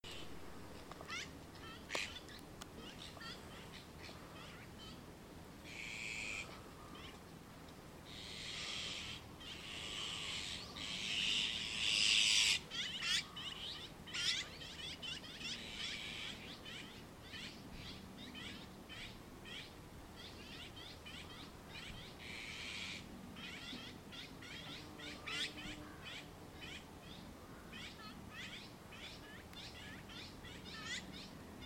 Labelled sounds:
Azure-winged Magpie (Cyanopica cyanus)
- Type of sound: alarm call, call
- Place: Ulaanbaatar, Khan-Uul, Ulaanbaatar, Mongolia
- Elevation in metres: 1300
- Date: 2016-06-09 08:30
- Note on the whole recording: Several birds were I think near nest, and quite agitated, with harsh alarm calls heard